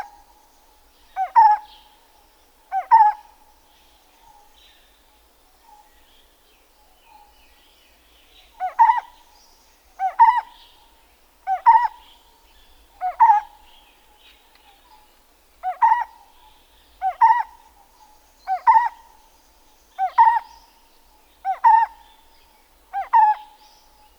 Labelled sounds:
Lineated Barbet (Psilopogon lineatus)
- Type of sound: song